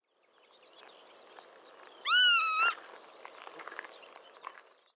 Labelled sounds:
Northern Lapwing (Vanellus vanellus)
- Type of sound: flight call
- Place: Arrondissement de Mamers (near Souvigné-sur-Même), Sarthe, Pays de la Loire, France
- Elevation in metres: 90
- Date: 2021-06-16 10:00